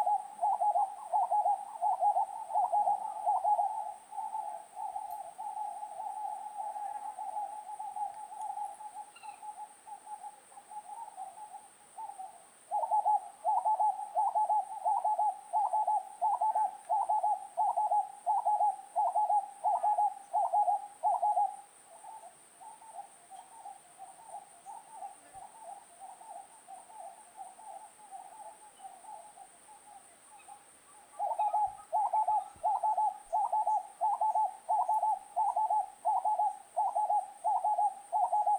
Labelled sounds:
Vinaceous Dove (Streptopelia vinacea)